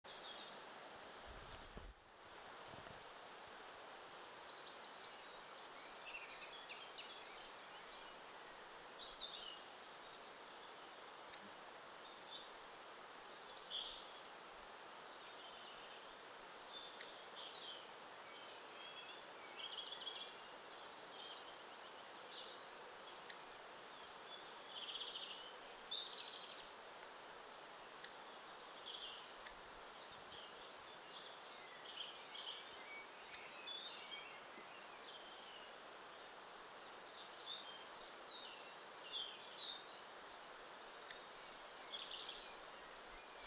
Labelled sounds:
Hawfinch (Coccothraustes coccothraustes)
- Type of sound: call
- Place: arroyo bejarano, córdoba, andalucía, Spain
- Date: 2017-02-28